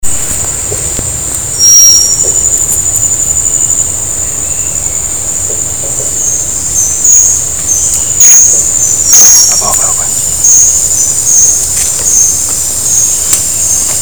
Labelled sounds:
Oriental Dwarf Kingfisher (Ceyx erithaca)
- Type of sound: flight call, song
- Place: Chandreshwar Hill (near Mulem), South Goa, Goa, India
- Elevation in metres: 10
- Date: 2016-06-07 17:00